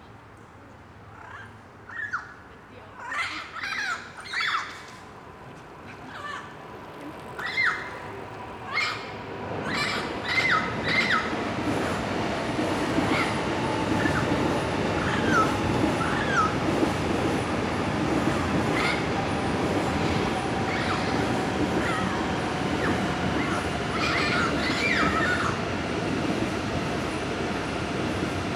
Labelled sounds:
Yellow-headed Amazon (Amazona oratrix)
- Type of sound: call